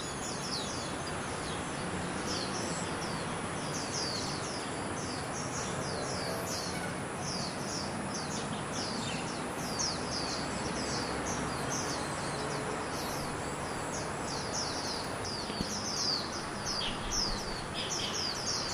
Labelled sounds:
Swinhoe's White-eye (Zosterops simplex)
- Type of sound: call